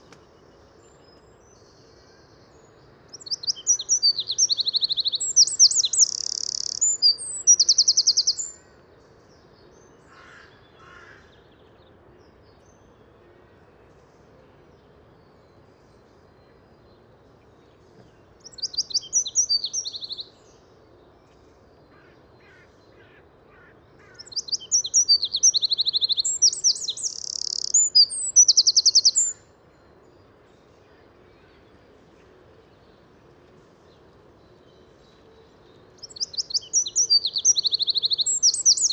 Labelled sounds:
Eurasian Wren (Troglodytes troglodytes)
- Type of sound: song
- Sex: male
- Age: adult
- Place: Great Britain (near Saint Mellons), Cardiff, Wales, United Kingdom
- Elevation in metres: 10
- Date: 2024-03-24 08:31